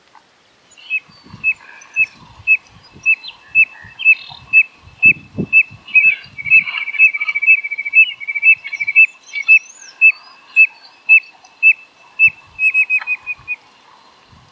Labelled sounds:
Spotted Nothura (Nothura maculosa)
- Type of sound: song
- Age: adult
- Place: Campestre de Goiás, Campestre de Goiás, Goiás, Brazil
- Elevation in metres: 650
- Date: 2021-10-18 9:56